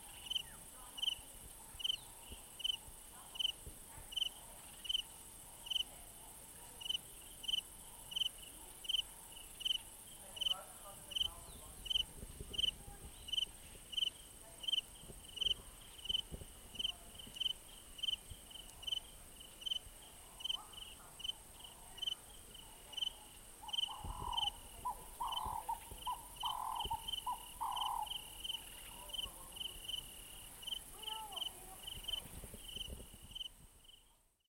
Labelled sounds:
Ring-necked Dove (Streptopelia capicola)
- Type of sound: song